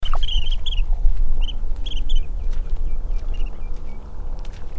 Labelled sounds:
Greater Sand Plover (Charadrius leschenaultii)
- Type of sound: flight call
- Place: Antsiranana Urban, Antsiranana Province, Madagascar
- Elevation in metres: 0
- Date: 2021-02-26 08:50